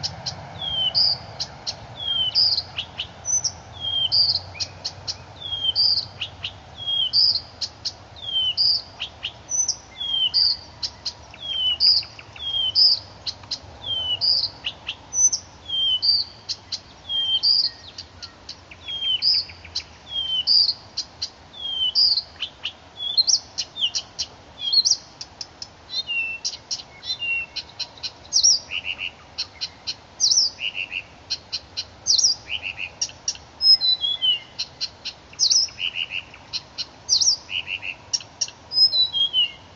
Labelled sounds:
Blyth's Reed Warbler (Acrocephalus dumetorum)
- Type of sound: song